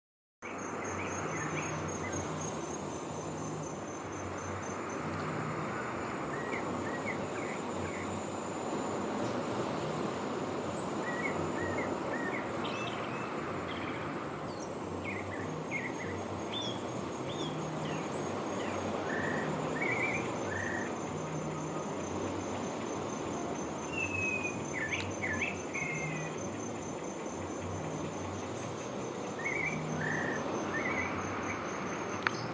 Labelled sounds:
Rufous-backed Thrush (Turdus rufopalliatus)
- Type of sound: song
- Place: Yelapa, Cabo Corrientes, Jalisco, Mexico
- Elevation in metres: 20
- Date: 2021-04-24 20:30